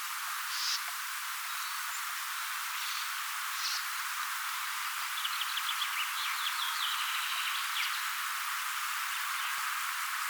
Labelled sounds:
Krüper's Nuthatch (Sitta krueperi)